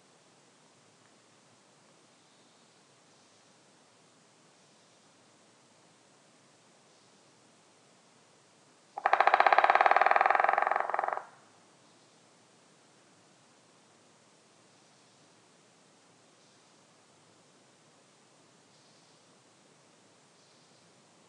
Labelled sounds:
White-backed Woodpecker (Dendrocopos leucotos)
- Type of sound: drumming